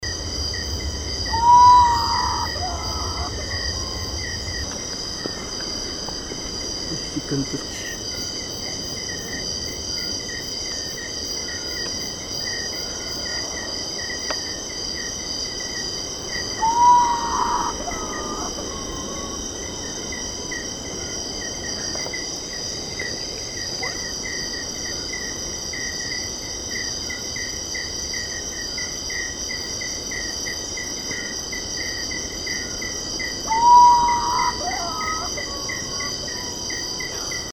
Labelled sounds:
Common Potoo (Nyctibius griseus)
- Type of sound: song
- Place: Sesc Praia Formosa, Aracruz, Espírito Santo, Brazil
- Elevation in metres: 0
- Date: 2009-07-01 19:00
- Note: After imitation, made with my own whistle